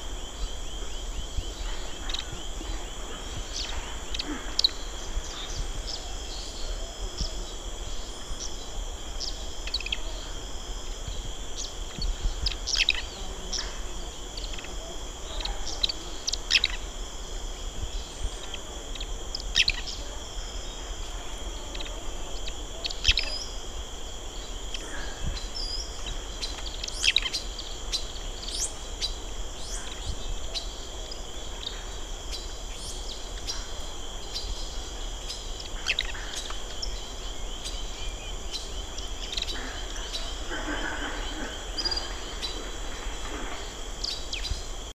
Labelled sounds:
White-banded Swallow (Atticora fasciata)